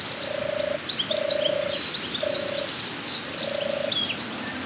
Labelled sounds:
European Turtle Dove (Streptopelia turtur)
- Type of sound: song
- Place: Entroncamento da Ribeira da Assêca e Pego do Inferno, Tavira, Faro, Portugal
- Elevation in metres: 10
- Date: 2020-05-26 09:06